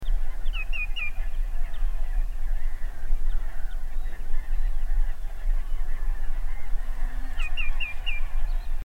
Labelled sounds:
Common Greenshank (Tringa nebularia)
- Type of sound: call
- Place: Siemianówka Reservoir, Podlaskie Voivodeship, Poland
- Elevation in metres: 140
- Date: 2012-08-10 12:00